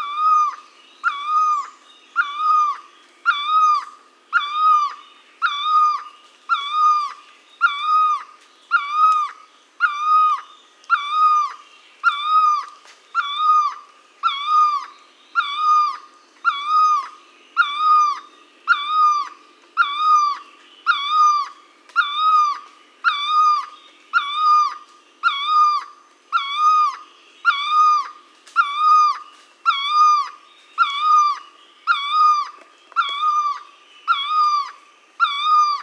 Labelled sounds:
Great Barbet (Psilopogon virens)
- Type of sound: song